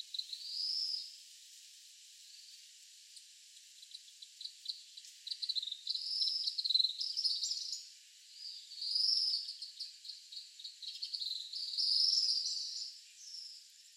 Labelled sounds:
Tropical Kingbird (Tyrannus melancholicus)
- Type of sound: vesper calling